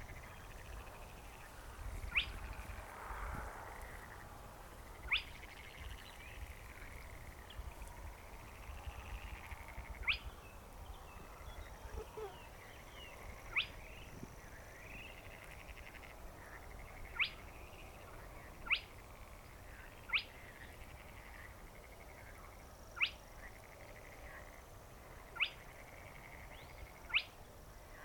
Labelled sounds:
Spotted Crake (Porzana porzana)
- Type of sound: song